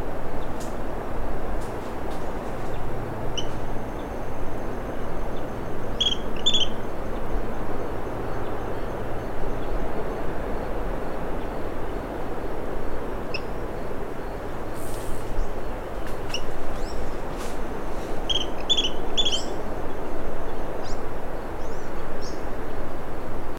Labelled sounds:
Hangnest Tody-Tyrant (Hemitriccus nidipendulus)
- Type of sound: song